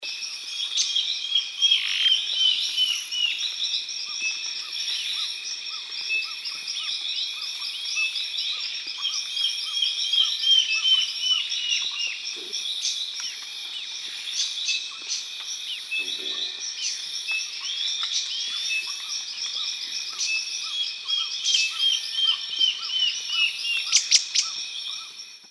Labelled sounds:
Black-faced Antbird (Myrmoborus myotherinus)
- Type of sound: Song
- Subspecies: myotherinus
- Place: Reserva Extrativista Alto Juruá. Lago Ceará, Brazil
- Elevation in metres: 225
- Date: 1999-09-23 06:19